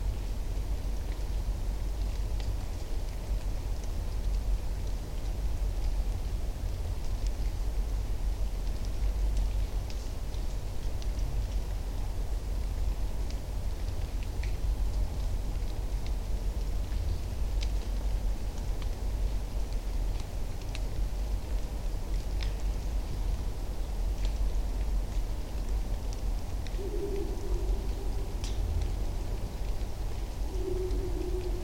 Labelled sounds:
Ural Owl (Strix uralensis)
- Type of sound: song